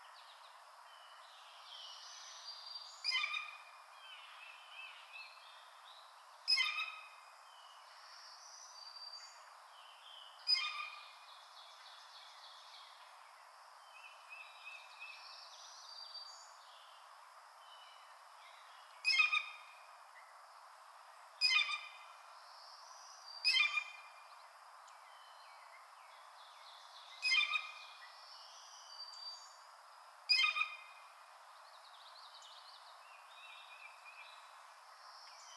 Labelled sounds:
Blue Jay (Cyanocitta cristata)
- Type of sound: call